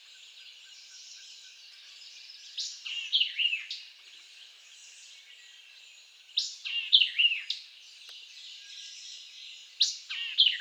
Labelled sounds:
White-eyed Vireo (Vireo griseus)
- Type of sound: dawn song